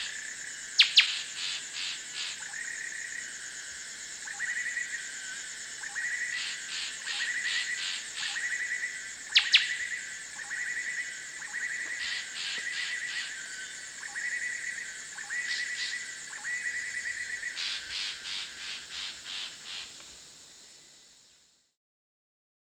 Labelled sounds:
Maroon-breasted Philentoma (Philentoma velata)
- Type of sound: song